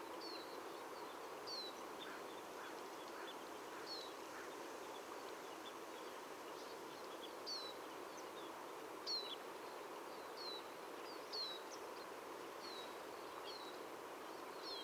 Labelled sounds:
Eurasian Siskin (Spinus spinus)